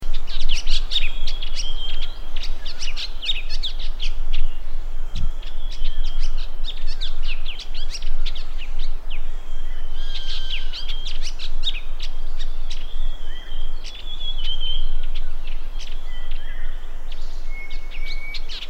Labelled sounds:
Ashy Drongo (Dicrurus leucophaeus)
- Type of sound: song
- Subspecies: hopwoodi
- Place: Eaglenest Wildlife Sanctuary, Arunachal Pradesh, India
- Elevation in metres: 2150
- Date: 2011-04-17 09:00